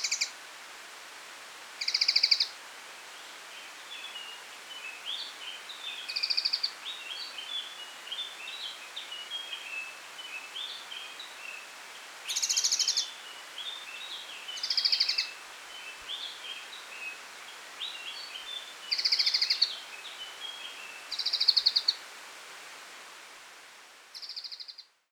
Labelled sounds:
Silvery-fronted Tapaculo (Scytalopus argentifrons)
- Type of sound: call